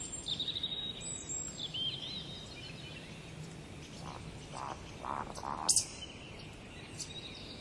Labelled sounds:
Eurasian Woodcock (Scolopax rusticola)
- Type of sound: song
- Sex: male
- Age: adult
- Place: Volary, Prachatice, Jihočeský kraj, Czech Republic
- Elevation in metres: 900
- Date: 2020-04-12 20:30